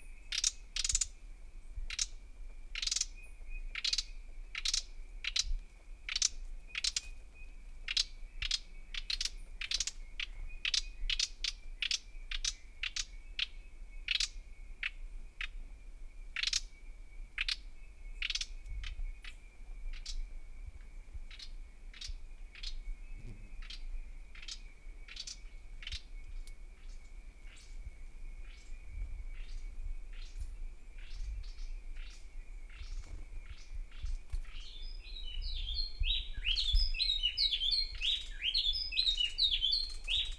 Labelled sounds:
Hermit Wood Wren (Henicorhina anachoreta)
- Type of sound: call, song
- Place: Cebolletas, Sierra Nevada de Santa Marta, Ciénaga, Magdalena, Colombia
- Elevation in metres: 2588
- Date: 2015-12-14 14:00
- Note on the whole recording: CLICK HERE to see paper giving species status to anachoreta - Hermit Wood-Wren December 2015 expedition to the highlands of the Sierra Nevada de Santa Marta to look for Blue-bearded Helmetcrest (Oxypogon cyanolaemus) My expedition photos clicking HERE Sebastian's expedition photos clicking HERE